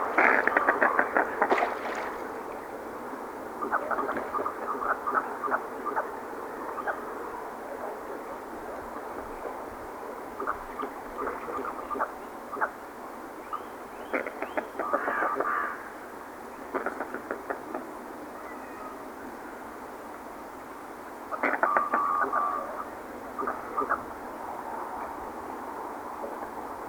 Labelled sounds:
Common Merganser (Mergus merganser)
- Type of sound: call